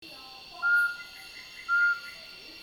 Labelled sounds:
Mountain Scops Owl (Otus spilocephalus)
- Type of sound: song
- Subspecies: vulpes
- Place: Bukit Fraser, border of Pahang and Selangor, Malaysia
- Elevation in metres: 1250
- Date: 2009-09-25 20:00